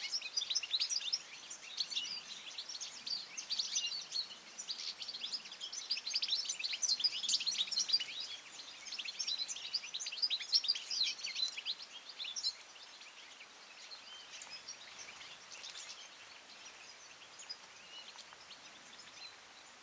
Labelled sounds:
European Goldfinch (Carduelis carduelis)